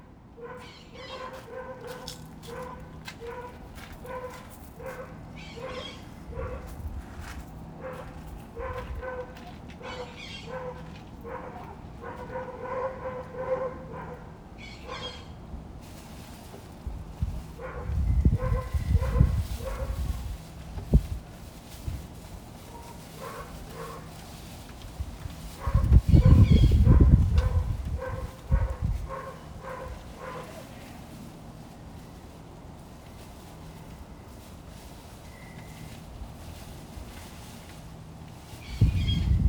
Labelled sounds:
White-winged Parakeet (Brotogeris versicolurus)
- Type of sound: call
- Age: adult
- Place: Carolina, Puerto Rico
- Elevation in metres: 10
- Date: 2022-06-01 13:00